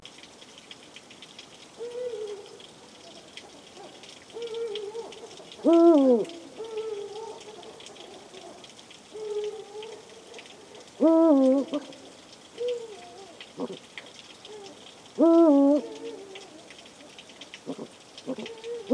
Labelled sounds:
Eurasian Eagle-Owl (Bubo bubo)
- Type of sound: call, song, interaction calls
- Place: Arrondissement de Montbard (near Pouillenay), Côte-d'Or, Bourgogne-Franche-Comté, France
- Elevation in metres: 440
- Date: 2023-04-10 04:37